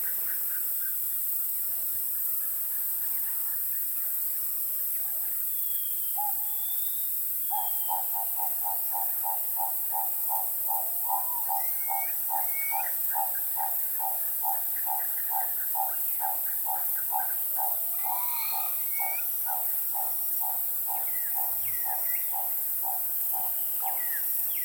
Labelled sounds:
Yellow-billed Turaco (Tauraco macrorhynchus)
- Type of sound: song
- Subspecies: macrorhynchus
- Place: Atewa Ridge, Ghana
- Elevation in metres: 700
- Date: 2021-10-30 10:30